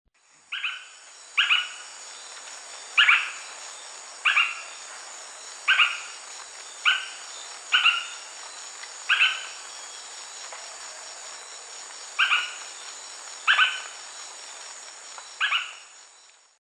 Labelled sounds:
Plumbeous Antbird (Myrmelastes hyperythrus)
- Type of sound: call
- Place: Sucumbíos: 'La Selva Jungle Lodge', n bank Río Napo, Ecuador
- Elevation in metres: 220